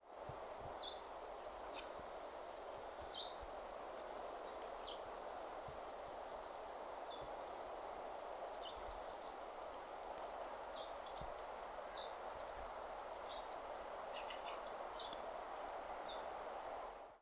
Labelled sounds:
Common Chiffchaff (Phylloscopus collybita)
- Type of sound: call
- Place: Holmögadd, Västerbottens län, Sweden
- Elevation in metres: 0
- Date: 2019-10-11 08:00
- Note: Double syllable call